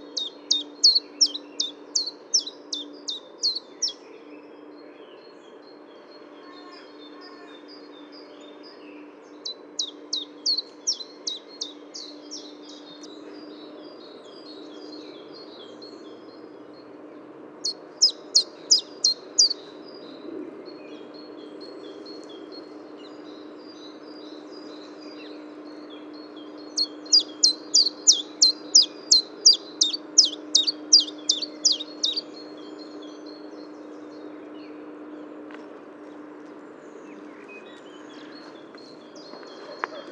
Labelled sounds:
Common Chiffchaff (Phylloscopus collybita)
- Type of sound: song